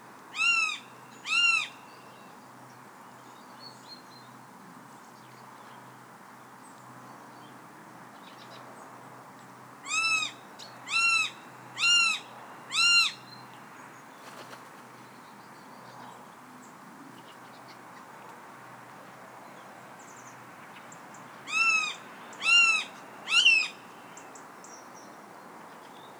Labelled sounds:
Common Buzzard (Buteo buteo)
- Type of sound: call